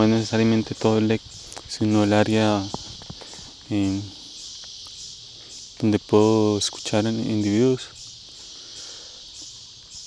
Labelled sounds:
Long-billed Hermit (Phaethornis longirostris)
- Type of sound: song